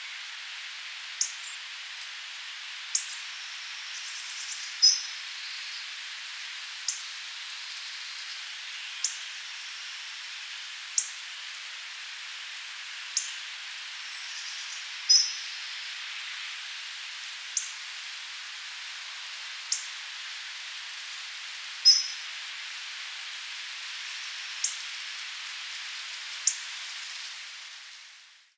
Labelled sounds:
Hawfinch (Coccothraustes coccothraustes)
- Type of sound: song